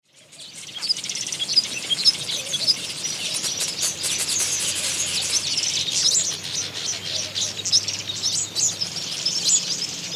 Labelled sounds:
Southern Red Bishop (Euplectes orix)
- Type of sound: song
- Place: Rietvlei Nature Reserve, South Africa
- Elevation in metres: 1500
- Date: 2016-12-30 07:00
- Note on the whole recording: Cacophony from an active breeding colony in a reedbed